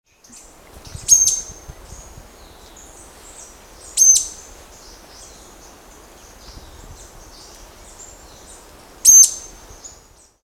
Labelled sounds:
Rufous-breasted Flycatcher (Leptopogon rufipectus)
- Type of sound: call
- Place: Reserva Natural La Riviera, Palestina, Huila, Colombia
- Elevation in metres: 2100
- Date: 2015-01-25 07:00